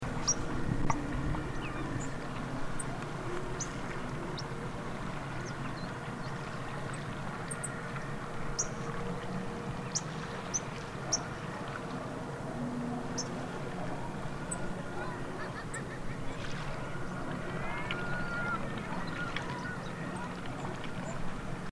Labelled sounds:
White-crowned Sparrow (Zonotrichia leucophrys)
- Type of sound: call
- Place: Rocky Point Bird Observatory, Metchosin, Vancouver Island, BC, Canada
- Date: 2012-08-16 06:07